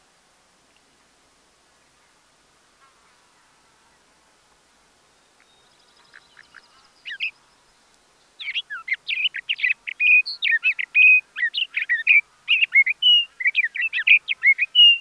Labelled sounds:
Sage Thrasher (Oreoscoptes montanus)
- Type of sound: song